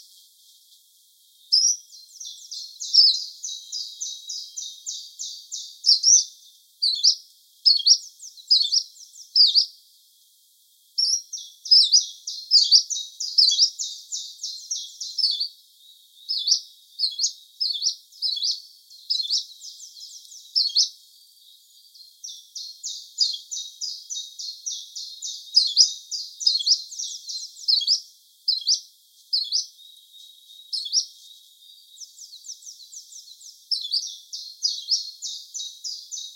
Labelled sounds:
Hume's Leaf Warbler (Phylloscopus humei)
- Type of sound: call